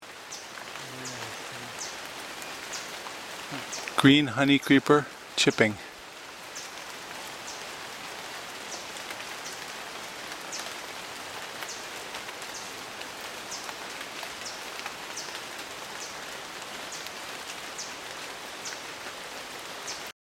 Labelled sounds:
Green Honeycreeper (Chlorophanes spiza)
- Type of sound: call
- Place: The Lodge at Pico Bonito, El Pino, Atlantida, Honduras
- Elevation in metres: 150
- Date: 2014-01-03 08:00
- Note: Second-growth humid rainforest